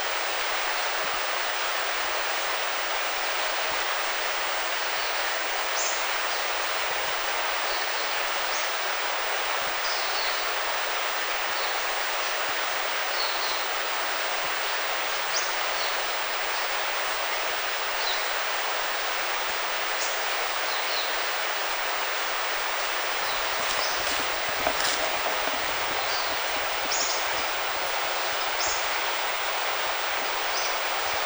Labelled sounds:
Sao Paulo Tyrannulet (Phylloscartes paulista)
- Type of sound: call